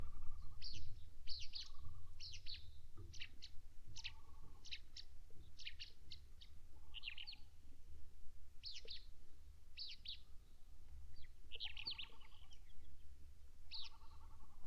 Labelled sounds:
Pied Wheatear (Oenanthe pleschanka)
- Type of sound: imitation, song
- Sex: male
- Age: adult
- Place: Lamaiin Hiid, Saixan-Ovoo, Dundgovi, Mongolia
- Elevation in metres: 1300
- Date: 2023-05-26 06:01